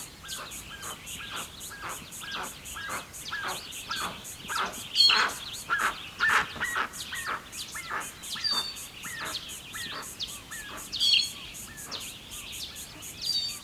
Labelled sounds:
Red-faced Guan (Penelope dabbenei)
- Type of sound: call, song
- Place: Chuquisaca: Virquipampa Campamento, 14.2 km SE Padilla, Bolivia
- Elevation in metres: 2630
- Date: 2023-01-16 05:27